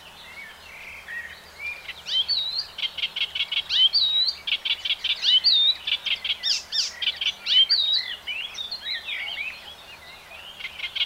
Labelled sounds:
Icterine Warbler (Hippolais icterina)
- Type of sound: song